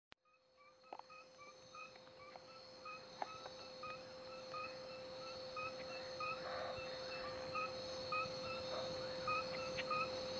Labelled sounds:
Painted Ant-nest Frog (Lithodytes lineatus)
- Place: Los Rios, Montalvo, Ecuador
- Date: 1983-08-15 21:30
- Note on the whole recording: ID by Hoogmoed: Lithodytes lineatus